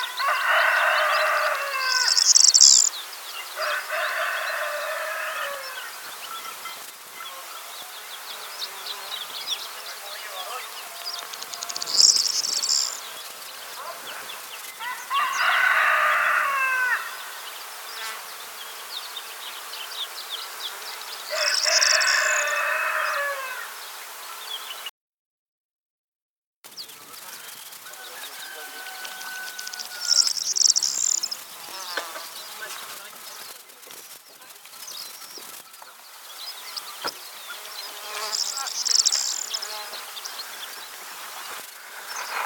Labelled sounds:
Corn Bunting (Emberiza calandra)
- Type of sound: song